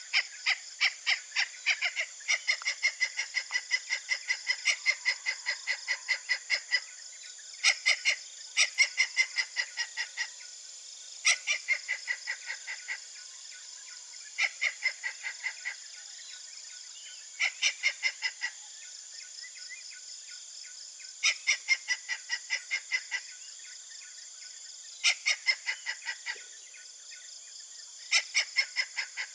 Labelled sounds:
Stork-billed Kingfisher (Pelargopsis capensis)